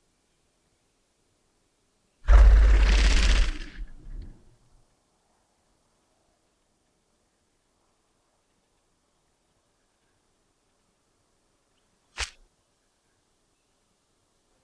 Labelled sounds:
Spruce Grouse (Canachites canadensis)
- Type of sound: display